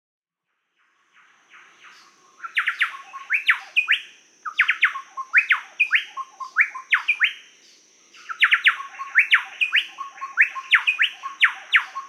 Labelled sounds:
Chowchilla (Orthonyx spaldingii)
- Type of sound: song
- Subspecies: spaldingii
- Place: Tully Falls National Park, Queensland, Australia
- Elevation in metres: 900
- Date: 2020-01-21 09:00